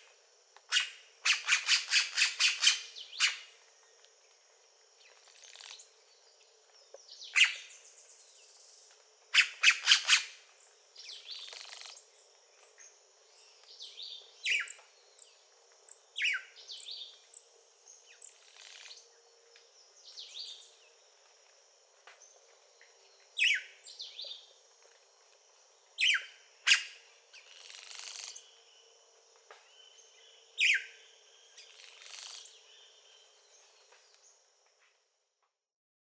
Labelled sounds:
Red-rumped Cacique (Cacicus haemorrhous)
- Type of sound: call